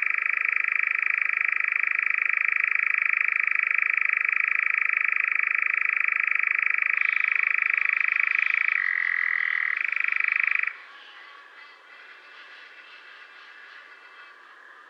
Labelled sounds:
European Nightjar (Caprimulgus europaeus)